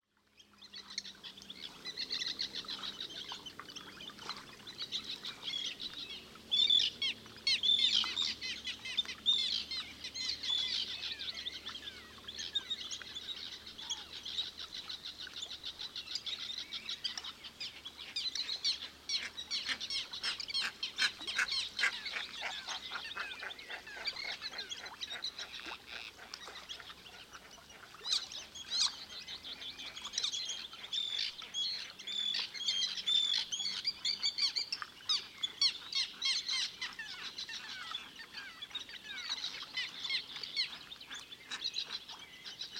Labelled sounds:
Little Gull (Hydrocoloeus minutus)
- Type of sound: call
- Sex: female, male
- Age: adult
- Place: Robertsfors Ö, Robertsfors Municipality, Västerbottens län, Sweden
- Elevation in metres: 0
- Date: 2023-07-11 21:00
- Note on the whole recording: Calls from breeding pair